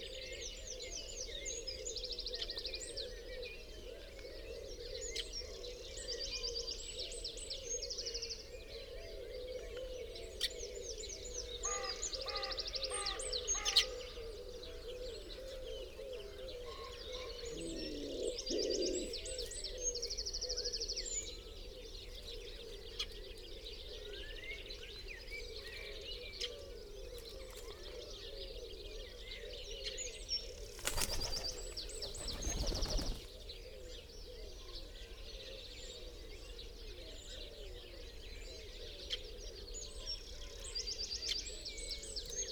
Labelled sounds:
Common Wood Pigeon (Columba palumbus)
- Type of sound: call